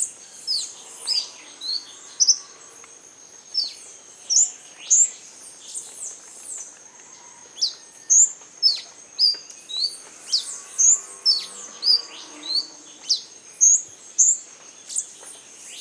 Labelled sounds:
Scaly-breasted Hummingbird (Phaeochroa cuvierii)
- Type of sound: song